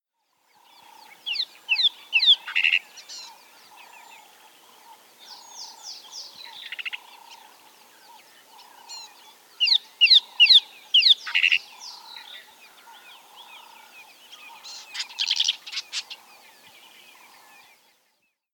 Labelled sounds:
Rattling Cisticola (Cisticola chiniana)
- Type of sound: song
- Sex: male
- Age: adult
- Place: Just N of Satara Rest Camp, Kruger National Park, Mpumalanga, South Africa
- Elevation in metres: 280
- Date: 1994-12-01 06:35
- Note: Three different males singing from low thorn shrubs in open savanna. Original analogue recording digitized; modified slightly, using high pass filtering, as well as slight amplification